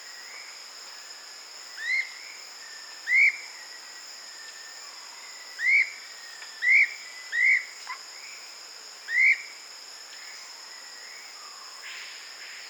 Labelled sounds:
White-fronted Manakin (Lepidothrix serena)
- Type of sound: song
- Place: Brownsweg, Brokopondo, Suriname
- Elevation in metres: 480
- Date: 2019-02-24 00:00